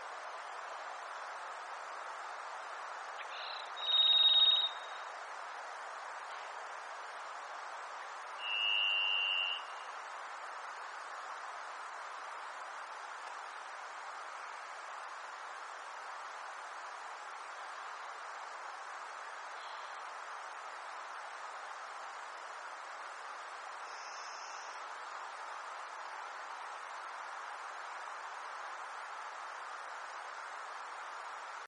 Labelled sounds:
Varied Thrush (Ixoreus naevius)
- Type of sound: song